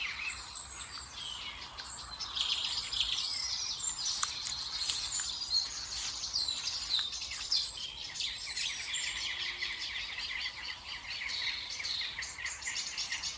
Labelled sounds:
Marsh Warbler (Acrocephalus palustris)